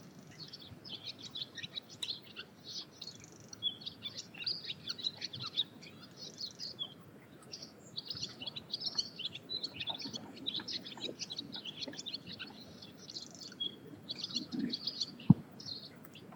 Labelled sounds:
Barn Swallow (Hirundo rustica)